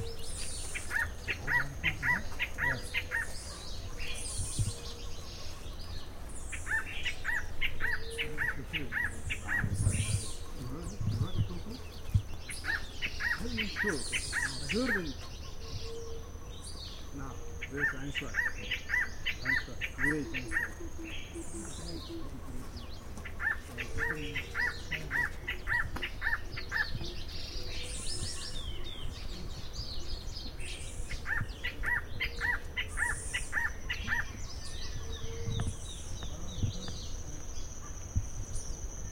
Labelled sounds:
Jet Antbird (Cercomacra nigricans)
- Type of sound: song